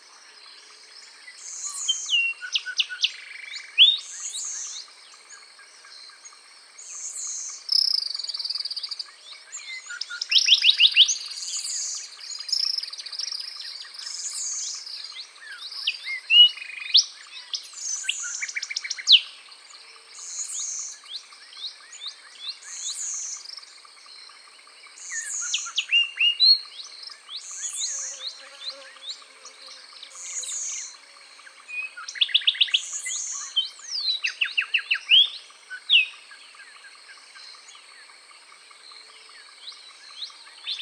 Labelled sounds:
Blue-black Grassquit (Volatinia jacarina)
- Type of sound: song